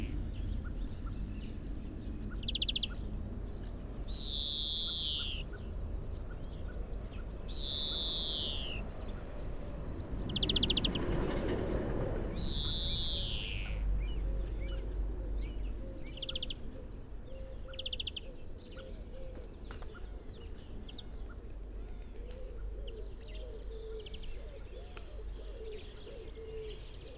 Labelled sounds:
European Greenfinch (Chloris chloris)
- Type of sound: call, song
- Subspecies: chloris
- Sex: male
- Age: adult
- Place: Ryedale District (near Helperthorpe), North Yorkshire, England, United Kingdom
- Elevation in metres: 80
- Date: 2023-03-29 08:19
- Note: Greenfinch song ... call ... not edited ... background noise